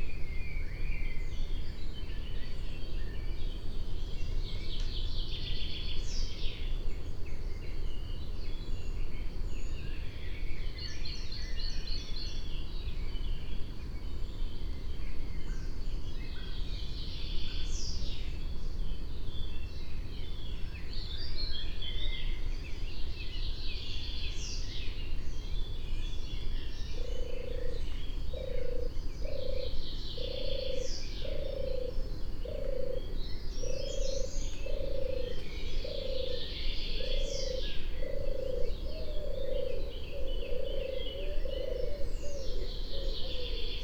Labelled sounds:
European Turtle Dove (Streptopelia turtur)
- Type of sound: song